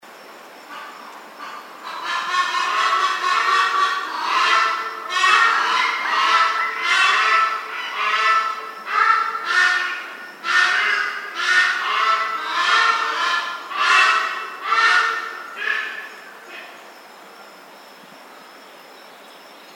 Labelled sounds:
Black-billed Brushturkey (Talegalla fuscirostris)
- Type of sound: honking
- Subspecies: fuscirostris
- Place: Varirata National Park, National Capital District, Papua New Guinea
- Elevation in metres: 780
- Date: 2007-07-01 10:46
- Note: There must be at least two birds